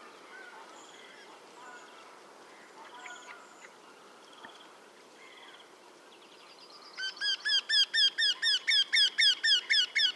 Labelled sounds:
Eurasian Wryneck (Jynx torquilla)
- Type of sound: song